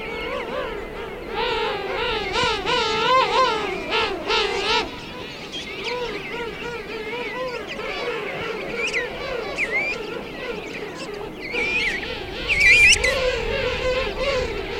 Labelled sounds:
King Penguin (Aptenodytes patagonicus)